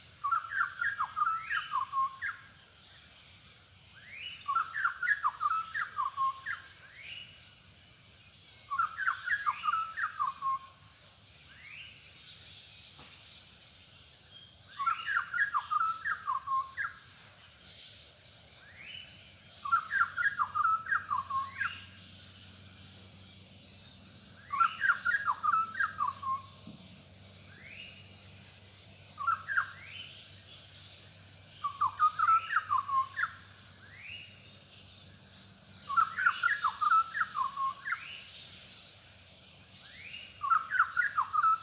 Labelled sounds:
Pied Butcherbird (Cracticus nigrogularis)
- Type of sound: dawn song